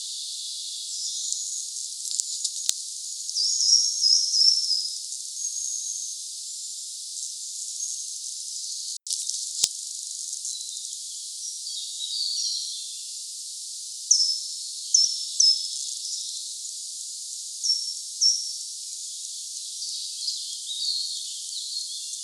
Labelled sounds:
Short-toed Treecreeper (Certhia brachydactyla)
- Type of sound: call, song
- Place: Dosolo, Provincia di Mantova, Lombardia, Italy
- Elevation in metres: 30
- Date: 2020-06-23 09:52